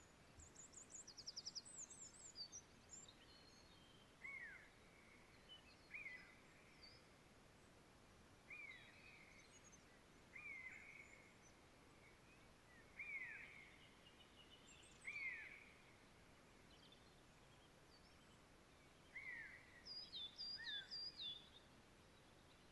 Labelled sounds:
Common Buzzard (Buteo buteo)
- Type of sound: call
- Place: Wauchope Forest, Scottish Borders, United Kingdom
- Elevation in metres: 300
- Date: 2022-03-28 17:15